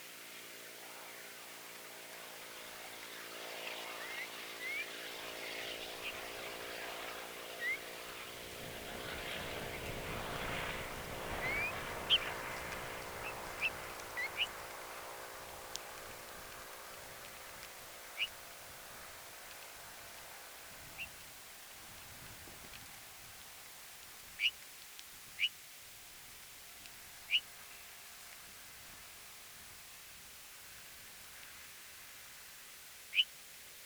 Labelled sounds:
Bar-tailed Lark (Ammomanes cinctura)
- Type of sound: call